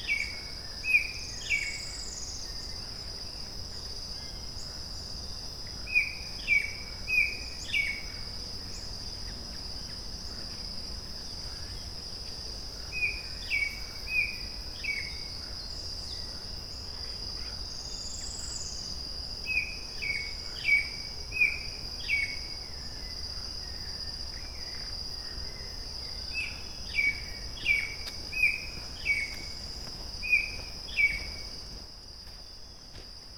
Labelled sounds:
Red-crowned Ant Tanager (Habia rubica)
- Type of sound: song